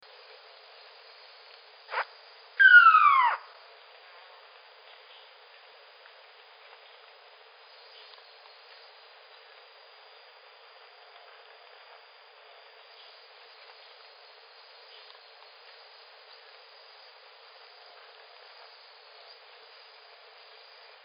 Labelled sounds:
Black-headed Berryeater (Carpornis melanocephala)
- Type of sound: song
- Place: Registro, Registro, São Paulo, Brazil
- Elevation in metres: 20
- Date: 2014-04-19 09:30